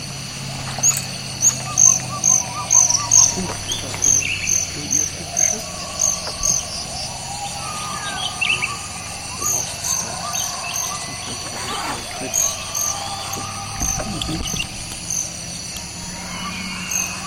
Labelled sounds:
Blue-eared Kingfisher (Alcedo meninting)
- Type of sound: call
- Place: Tasik Temengor, Perak, Malaysia
- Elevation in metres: 240
- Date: 2013-09-05 08:00